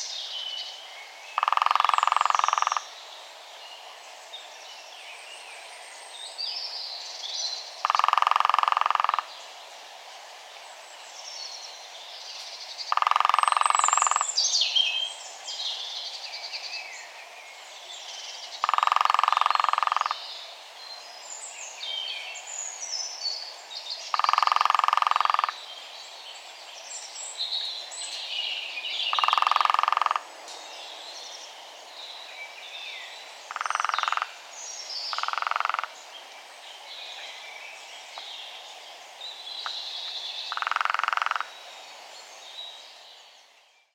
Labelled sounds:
Lesser Spotted Woodpecker (Dryobates minor)
- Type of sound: drumming